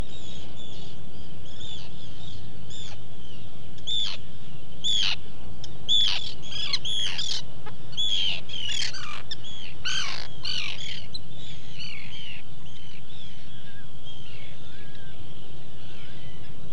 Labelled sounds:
Arctic Tern (Sterna paradisaea)
- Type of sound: flight call
- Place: Carne, Wexford, County Wexford, Ireland
- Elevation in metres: 0
- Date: 2022-07-18 07:30